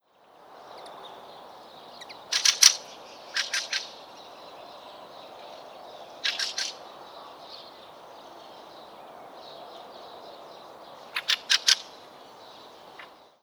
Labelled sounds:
Fieldfare (Turdus pilaris)
- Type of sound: call
- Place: Tartu, Tartu City, Tartu maakond, Estonia
- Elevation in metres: 70
- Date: 2020-04-09 07:00